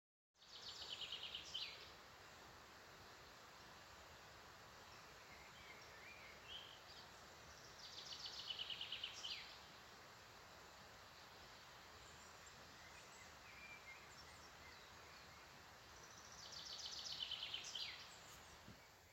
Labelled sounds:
Common Chaffinch (Fringilla coelebs)
- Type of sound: song
- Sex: male
- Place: San Giovanni in Fiore, Provincia di Cosenza, Calabria, Italy
- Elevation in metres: 1300
- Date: 2020-06-06 15:48